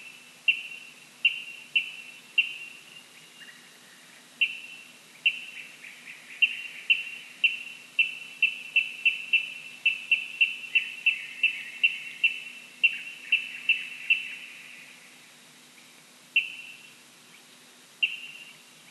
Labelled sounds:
Water Rail (Rallus aquaticus)
- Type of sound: song